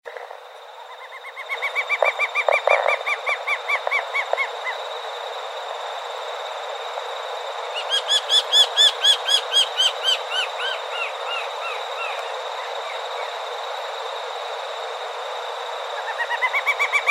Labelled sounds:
Koepcke's Screech Owl (Megascops koepckeae)
- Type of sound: song
- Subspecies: hockingi
- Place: Pariahuanca, below town near bridge, Junin dept., Peru
- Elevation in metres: 1900
- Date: 2010-03-23 21:30
- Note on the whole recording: Response to playback from pair in semi-arid trees amid agricultural habitat. The bird vocalizing more (presumed male) was seen well perched up in Acacia-like trees. TomSchulenberg was recording at same time. Noted rather grayish plumage, yellow eye, creamy-yellow bill. Barring on primaries crossed feather entirely